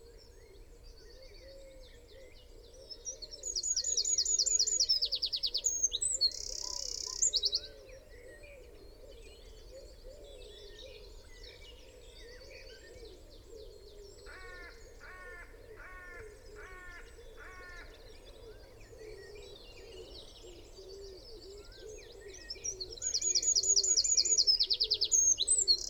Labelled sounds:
Eurasian Wren (Troglodytes troglodytes)
- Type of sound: song